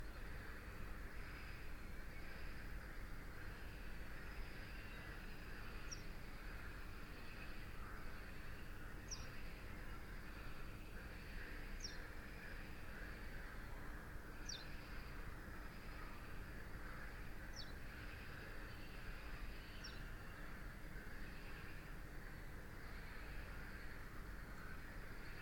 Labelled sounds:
Tawny Pipit (Anthus campestris)
- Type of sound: flight call
- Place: Kortrijk, West-Vlaanderen, Vlaanderen, Belgium
- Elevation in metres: 20
- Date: 2020-05-10 05:30
- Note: Tawny Pipit migrating over garden at 05:30 a.m